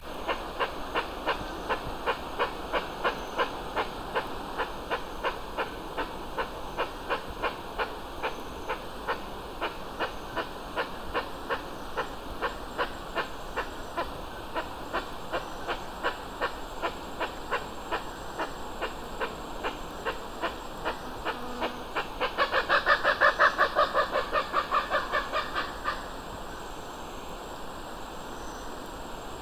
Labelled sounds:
Little Chachalaca (Ortalis motmot)
- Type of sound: call
- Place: Lajes campina, Presidente Figueiredo, Amazonas, Brazil
- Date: 2006-07-17 16:30
- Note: ID certainty 90%. (Archiv. tape 391 side B track 25 seq. A)